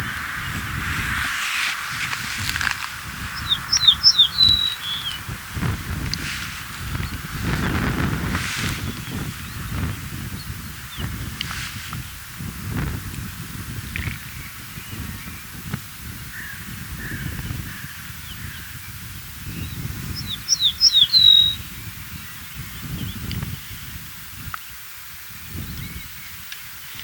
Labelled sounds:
Cretzschmar's Bunting (Emberiza caesia)
- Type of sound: song
- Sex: male
- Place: between Patsos and Spili, Crete, Decentralized Administration of Crete, Greece
- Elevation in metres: 650
- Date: 2022-04-27 12:51